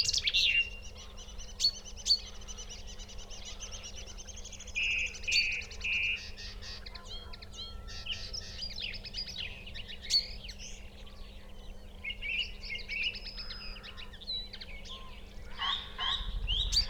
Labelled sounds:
Song Thrush (Turdus philomelos)
- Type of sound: song